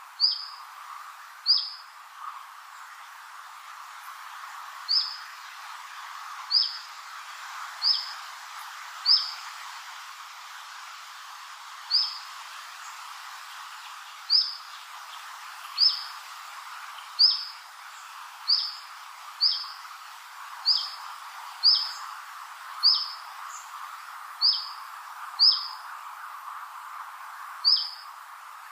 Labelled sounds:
Common Chiffchaff (Phylloscopus collybita)
- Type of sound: call